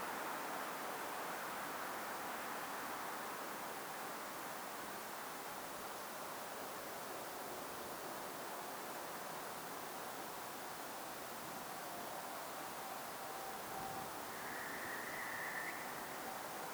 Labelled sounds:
Western Barn Owl (Tyto alba)
- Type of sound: nocturnal flight call